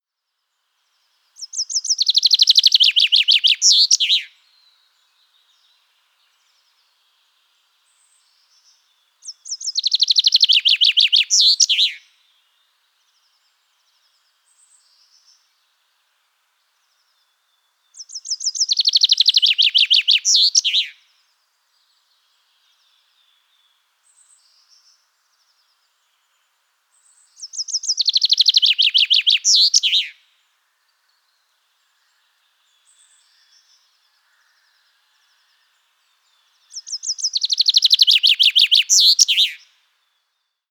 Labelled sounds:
Common Chaffinch (Fringilla coelebs)
- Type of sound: song
- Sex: male
- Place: Levanger, Levanger, Nord-Trøndelag, Norway
- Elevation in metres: 20
- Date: 2016-04-06 06:30